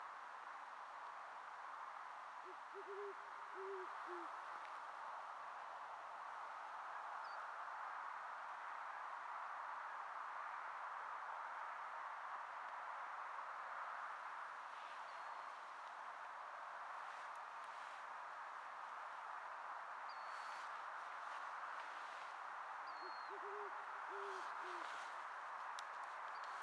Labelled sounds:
Great Horned Owl (Bubo virginianus)
- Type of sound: song
- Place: Boyd Lake, Larimer County, Colorado, United States
- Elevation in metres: 1500
- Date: 2017-11-07 17:00